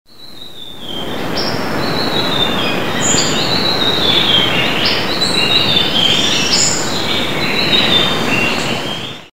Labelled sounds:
Grey-throated Leaftosser (Sclerurus albigularis)
- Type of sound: song
- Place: Monte Verde Cloud Forest Reserve, Costa Rica
- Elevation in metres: 1700
- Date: 2016-07-03 07:00